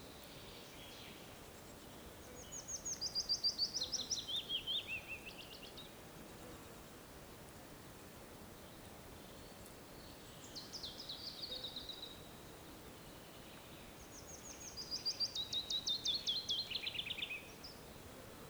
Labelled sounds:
Willow Warbler (Phylloscopus trochilus)
- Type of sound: song